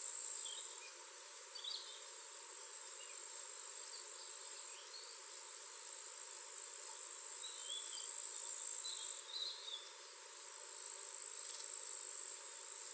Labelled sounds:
European Robin (Erithacus rubecula)
- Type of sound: song